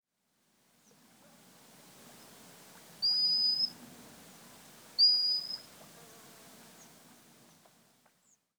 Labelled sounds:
Common Sandpiper (Actitis hypoleucos)
- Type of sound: alarm call, call
- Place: Jiuduansha Wetland National Nature Reserve, Shanghai, China
- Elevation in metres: 0
- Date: 2023-09-08 10:19